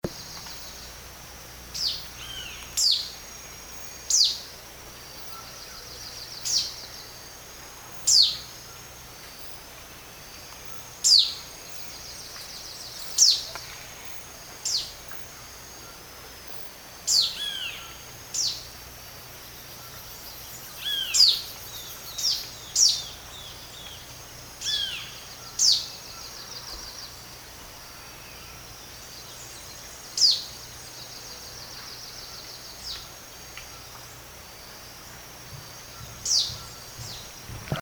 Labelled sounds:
Black-throated Antbird (Myrmophylax atrothorax)
- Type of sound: call, alarm call?
- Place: Cristalino Jungle Lodge, Alta Floresta, Mato Grosso, Brazil
- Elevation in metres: 260
- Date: 2018-08-09 07:00